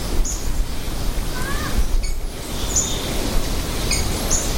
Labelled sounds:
Black-tailed Myiobius (Myiobius atricaudus)
- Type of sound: call
- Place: Timbaúba, Pernambuco, Brazil
- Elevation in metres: 440
- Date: 2012-02-07 13:50
- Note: three sharp whistles. Mata do Engenho Xixá, Macaparana